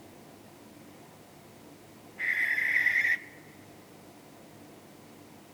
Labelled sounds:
Western Barn Owl (Tyto alba)
- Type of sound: call, flight call
- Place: Great Britain (near Meppershall), Central Bedfordshire, England, United Kingdom
- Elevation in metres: 70
- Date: 2021-08-15 03:20